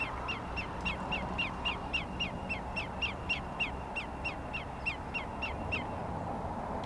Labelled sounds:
Greater Yellowlegs (Tringa melanoleuca)
- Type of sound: alarm call
- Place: Petaluma, Sonoma County, California, United States
- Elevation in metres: 10
- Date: 2020-03-22 15:00